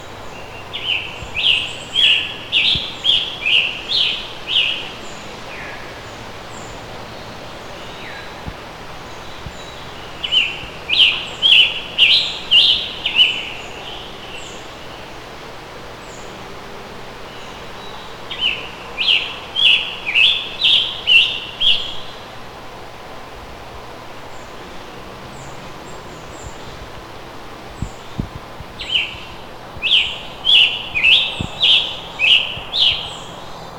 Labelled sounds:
Scarlet Tanager (Piranga olivacea)
- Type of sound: song
- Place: Michigan, Vestaburg, United States
- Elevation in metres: 260
- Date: 2007-07-07